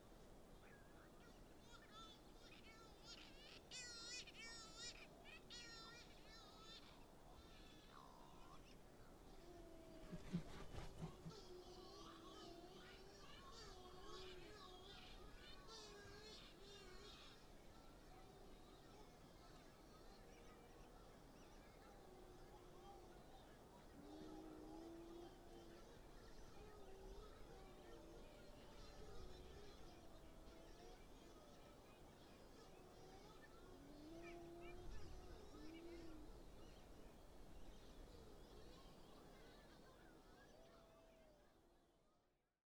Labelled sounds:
Scopoli's Shearwater (Calonectris diomedea)